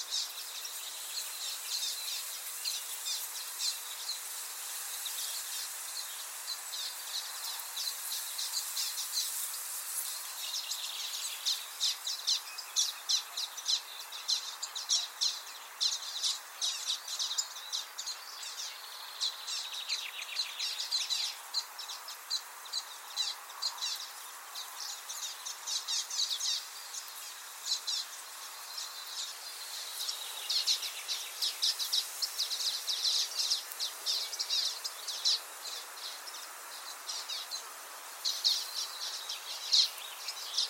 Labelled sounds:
Common Waxbill (Estrilda astrild)
- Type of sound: call